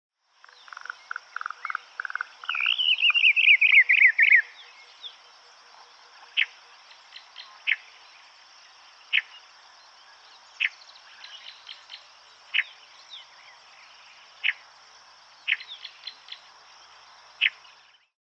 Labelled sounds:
Brown-crowned Tchagra (Tchagra australis)
- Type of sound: song
- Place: Kilimanjaro Golf and Wildlife Estate, Usa River, Arusha, Tanzania
- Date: 2019-11-10 07:00
- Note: Song in display flight and call